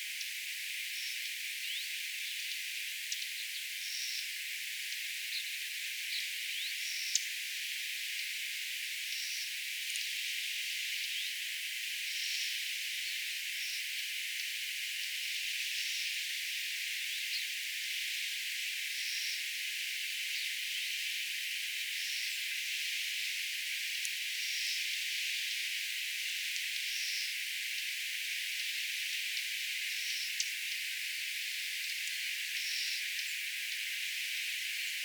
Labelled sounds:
Taiga Flycatcher (Ficedula albicilla)
- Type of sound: call